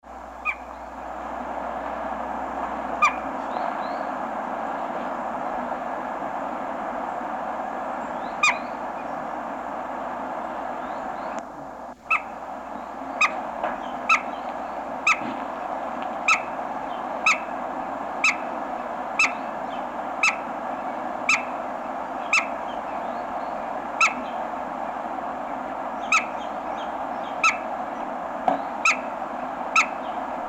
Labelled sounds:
Junin Tapaculo (Scytalopus gettyae)
- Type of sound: song
- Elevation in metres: 2950
- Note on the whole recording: Chusquea bamboo